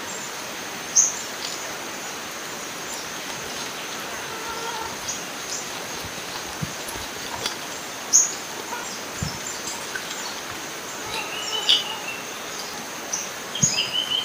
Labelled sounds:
Whiskered Myiobius (Myiobius barbatus)
- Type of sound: call
- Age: adult
- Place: Itapoá, Santa Catarina, Brazil
- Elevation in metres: 20
- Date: 2020-02-14 10:57